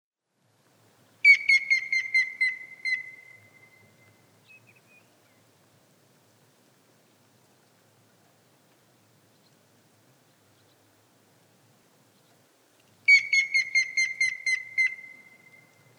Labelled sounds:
Grey-headed Woodpecker (Picus canus)
- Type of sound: song
- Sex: male
- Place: Söderfors area, Sweden
- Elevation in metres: 50
- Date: 2012-03-24 09:20
- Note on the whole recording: After one round of playback of calls, this male started calling and drumming for at least 45min. Same bird on XC98151 - XC98155